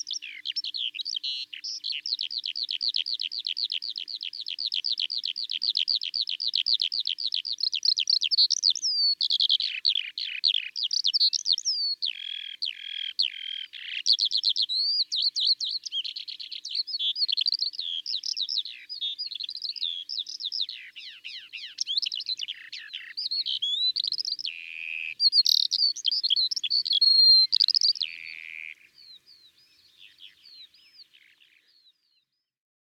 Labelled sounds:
Eurasian Skylark (Alauda arvensis)
- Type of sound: song